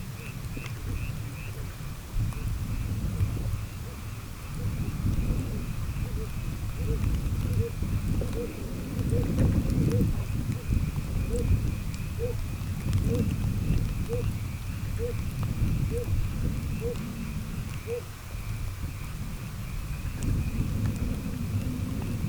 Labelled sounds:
Von Schrenck's Bittern (Ixobrychus eurhythmus)